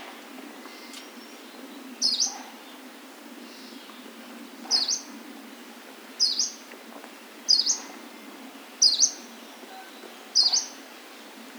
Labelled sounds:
Hume's Leaf Warbler (Phylloscopus humei)
- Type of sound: call